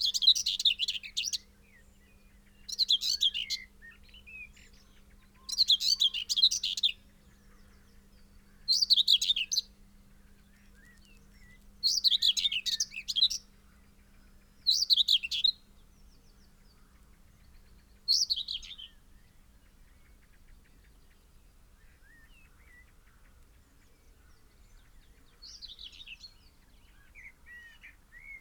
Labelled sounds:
Common Whitethroat (Curruca communis)
- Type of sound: song